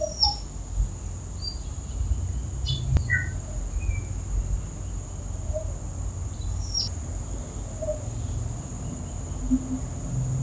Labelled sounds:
Square-tailed Drongo-Cuckoo (Surniculus lugubris)
- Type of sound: song
- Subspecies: brachyurus
- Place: Stapok area of Batu Kawa, Bahagian Kuching, Sarawak, Malaysia
- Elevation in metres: 20
- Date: 2018-10-10 07:39
- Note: The bird was calling from a far place, maybe a few streets across( or even farther off ) from where I was recording, thus it was not very good. This recording was amplified and also it was of the same cut as XC437819, which it was extracted from. However, it needs to be listened hard enough to hear it's distinctive scaling whistle, albeit not clearly. This recording is made purely to show that this species can adapt in an urban setting